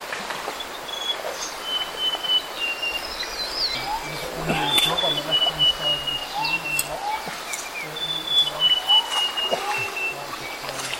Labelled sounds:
Plain Gerygone (Gerygone inornata)
- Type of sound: song
- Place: Wetar Island, Indonesia
- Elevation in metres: 190
- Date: 2014-10-11 12:30